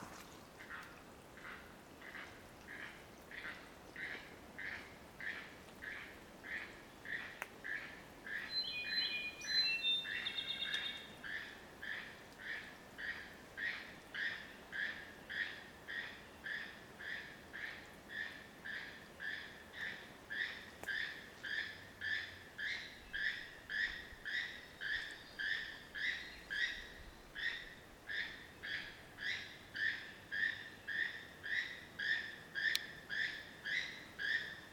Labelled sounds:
Keel-billed Toucan (Ramphastos sulfuratus)
- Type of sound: song
- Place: Reserva El Jaguar, Jinotega, Nicaragua
- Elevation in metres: 1300
- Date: 2017-03-06 17:00
- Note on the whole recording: Recording unmodified. Lower cloud forest